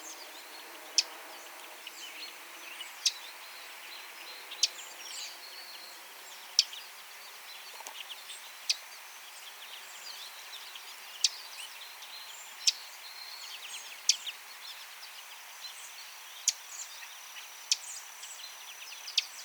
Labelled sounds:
Lincoln's Sparrow (Melospiza lincolnii)